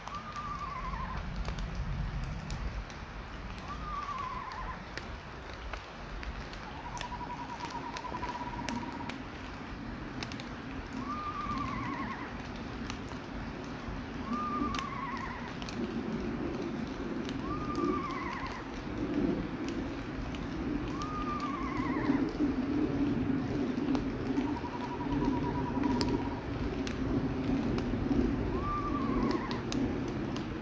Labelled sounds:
Eastern Screech Owl (Megascops asio)
- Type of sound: song
- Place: Moore Township (near Bath), Northampton County, Pennsylvania, United States
- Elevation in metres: 190
- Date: 2020-01-14 18:53
- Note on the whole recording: Responded within about 30 seconds to playback. Sounded about 30 yards away midstory in open forest